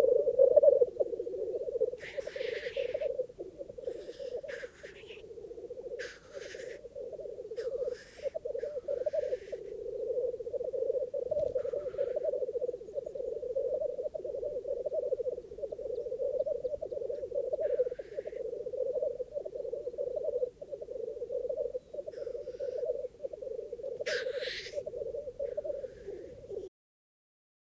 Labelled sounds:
Black Grouse (Lyrurus tetrix)
- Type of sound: display